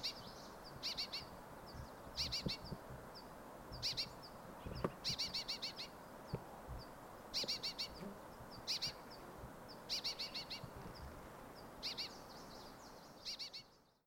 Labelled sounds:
Plain Mountain Finch (Leucosticte nemoricola)
- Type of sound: call?